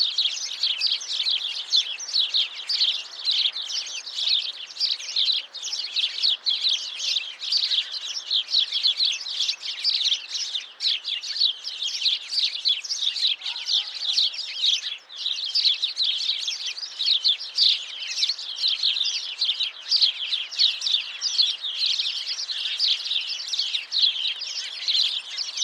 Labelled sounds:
Italian Sparrow (Passer italiae)